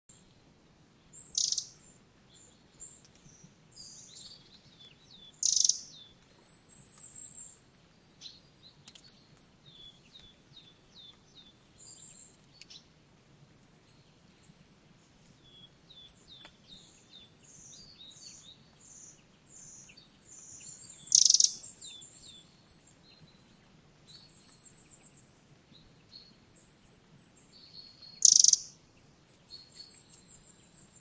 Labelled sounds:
Eurasian Wren (Troglodytes troglodytes)
- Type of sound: call
- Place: Premsdorf (near Tauche), Brandenburg, Germany
- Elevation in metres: 60
- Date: 2019-09-28 07:05